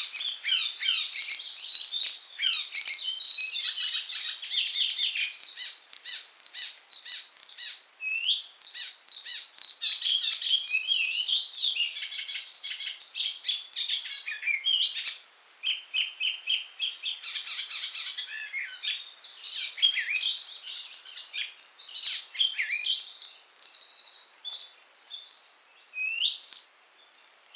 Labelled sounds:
Icterine Warbler (Hippolais icterina)